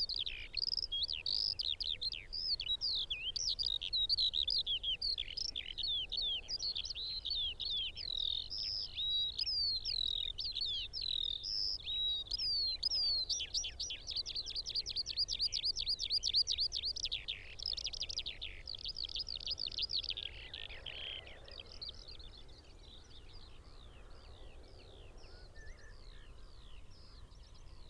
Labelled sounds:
Eurasian Skylark (Alauda arvensis)
- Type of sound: song